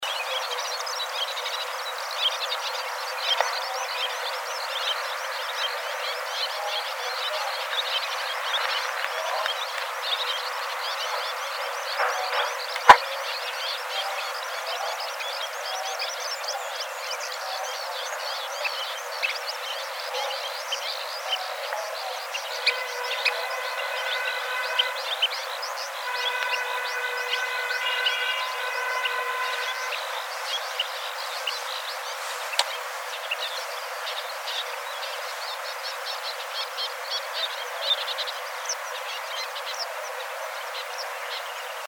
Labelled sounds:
Oriental Skylark (Alauda gulgula)
- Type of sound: song
- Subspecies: coelivox
- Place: Dadeng Island, Xiamen, Fujian Province, China
- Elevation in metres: 0
- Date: 2016-04-30 10:30